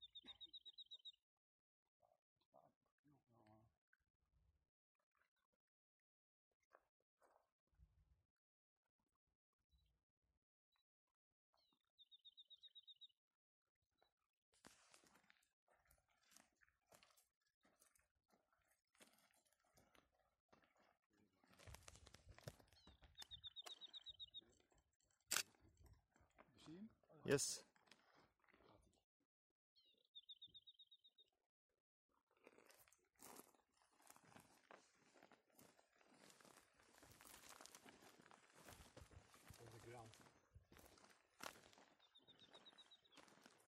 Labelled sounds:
Asian Desert Warbler (Curruca nana)
- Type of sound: song